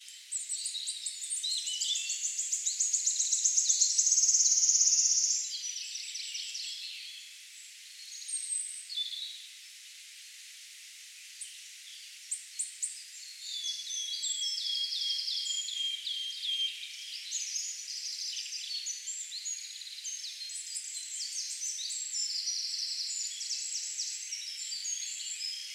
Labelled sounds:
Wood Warbler (Phylloscopus sibilatrix)
- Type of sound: song
- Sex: male
- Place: Dienné, Vienne, Nouvelle-Aquitaine, France
- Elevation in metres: 140
- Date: 2021-05-15 12:40
- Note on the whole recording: F2 + EM272